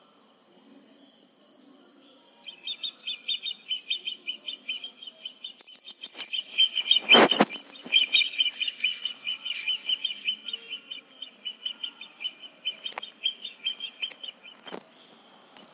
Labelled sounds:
Common Kingfisher (Alcedo atthis)
- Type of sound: call, song
- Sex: male
- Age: adult
- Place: Payyavoor, Kannur, Kerala, India
- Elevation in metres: 50
- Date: 2022-10-28 07:00
- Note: A birds calling near my house on a teak tree